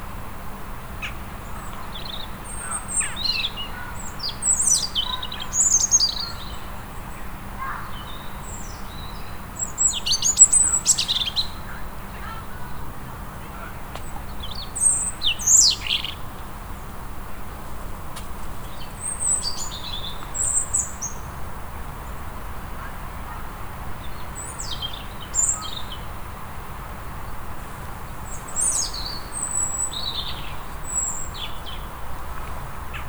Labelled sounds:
European Robin (Erithacus rubecula)
- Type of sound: song